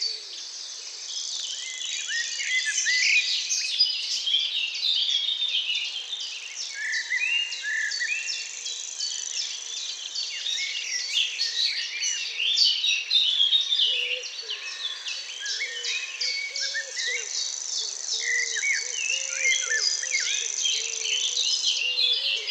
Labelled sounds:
Common Grasshopper Warbler (Locustella naevia)
- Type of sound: song
- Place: Dampierre-en-Yvelines, Yvelines, Île-de-France, France
- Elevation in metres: 100
- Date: 2020-05-14 05:30